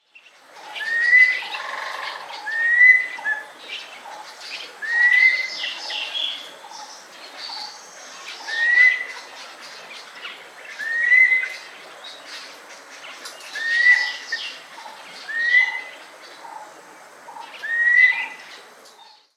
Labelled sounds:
Changeable Hawk-Eagle (Nisaetus cirrhatus)
- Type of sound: call
- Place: Bardia National Park, Bheri, Mid-Western Region, Nepal
- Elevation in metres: 180
- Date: 2013-03-14 16:00